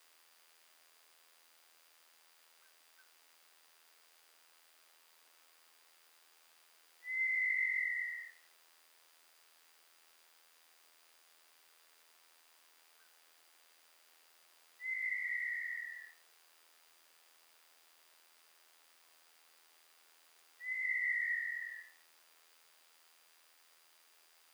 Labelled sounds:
Montezuma Quail (Cyrtonyx montezumae)
- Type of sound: call